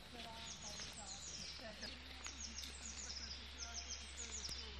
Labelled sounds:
Eurasian Blue Tit (Cyanistes caeruleus)
- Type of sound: call, song
- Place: Rožmitál pod Třemšínem, Příbram District, Central Bohemian Region, Czech Republic
- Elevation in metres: 650
- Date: 2016-05-22 13:30
- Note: Initially thought to be Lophophanes cristatus, but I was unable to find similar sound call on Xeno-Canto, so maybe I am wrong? Could someone help to ID this call please?